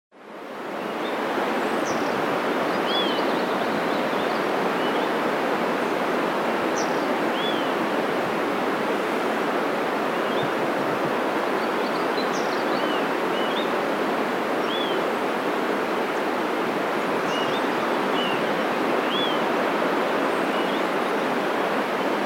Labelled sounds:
Smoke-colored Pewee (Contopus fumigatus)
- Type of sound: song
- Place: Hoya de Loja - Quebrada El Volcán, Ecuador
- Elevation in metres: 2200
- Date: 2016-07-14 08:00